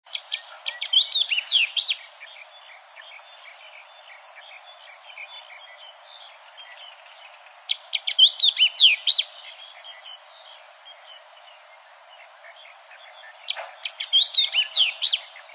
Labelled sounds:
Yellow-eyed Babbler (Chrysomma sinense)
- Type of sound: song
- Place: Tambon Ban Pao, Amphoe Mueang Lampang, Chang Wat Lampang, Thailand
- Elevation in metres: 280
- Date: 2017-07-28 17:00